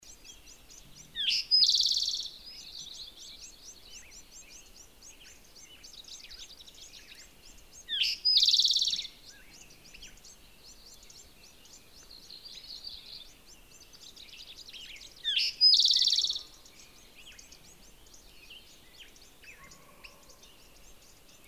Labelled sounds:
Spotted Towhee (Pipilo maculatus)
- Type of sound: song
- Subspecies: montanus
- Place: Pinery Canyon, Chiricahua Mountains, Cochise County, Arizona, United States
- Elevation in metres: 1700
- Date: 2008-05-14 05:10